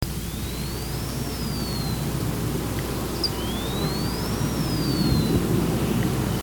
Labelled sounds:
Bumblebee Hummingbird (Selasphorus heloisa)
- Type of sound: song
- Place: Sierra de Atoyac pass, Guerrero, Mexico
- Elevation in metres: 2900
- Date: 2006-01-01 10:00
- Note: siren song